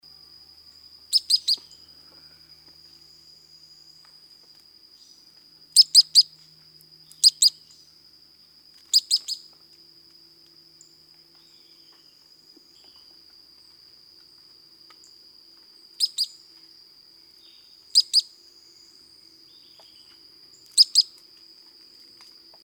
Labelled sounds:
Scaled Antbird (Drymophila squamata)
- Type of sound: ST2 common call
- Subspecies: stictocorypha
- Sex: male
- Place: Ubatuba, SP. Folha Seca, Brazil
- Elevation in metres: 30
- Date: 2002-06-11 08:07
- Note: Coastal humid forest